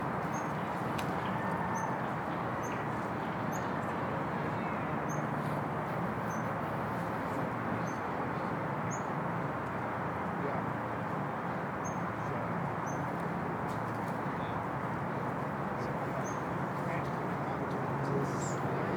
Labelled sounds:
Olive-backed Pipit (Anthus hodgsoni)
- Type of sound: call, flight call
- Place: Anaheim, Orange County, California, United States
- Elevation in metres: 90
- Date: 2014-11-04 13:21